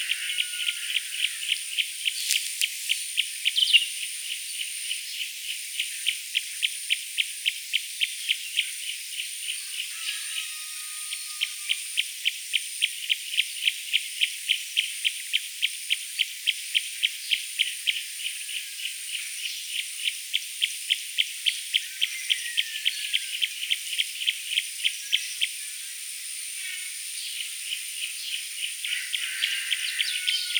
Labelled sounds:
Green-backed Camaroptera (Camaroptera brachyura)
- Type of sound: song